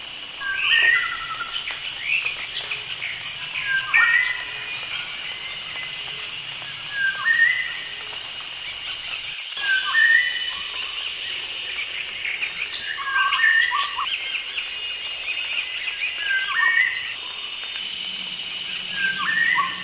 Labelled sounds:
Dark-throated Oriole (Oriolus xanthonotus)
- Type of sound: song
- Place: Taman Negara, Pahang, Malaysia
- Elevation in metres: 100
- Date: 2013-09-10 09:00